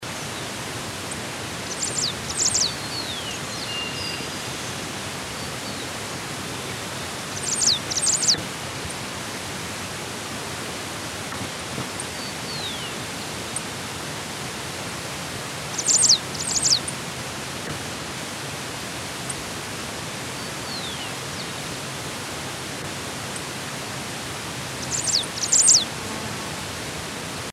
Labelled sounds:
Band-tailed Sierra Finch (Porphyrospiza alaudina)
- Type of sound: song
- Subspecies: bipartita
- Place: Azuay: between Corralejo and Suredel, S Pampa de la Vírgen, Ecuador
- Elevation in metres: 2800
- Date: 2000-04-20